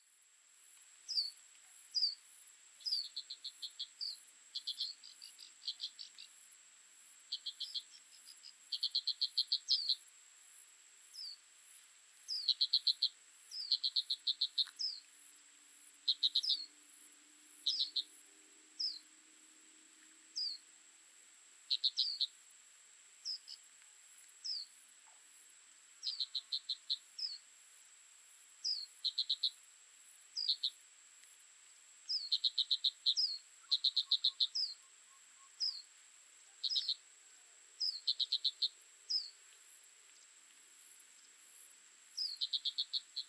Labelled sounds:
Plain Prinia (Prinia inornata)
- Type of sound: alarm call, begging call
- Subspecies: herberti
- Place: That Luang (south), Vientiane Prefecture, Laos
- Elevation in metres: 170
- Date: 2020-07-19 08:30
- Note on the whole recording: A fledgling begging with one of the parents warning. Same as XC578468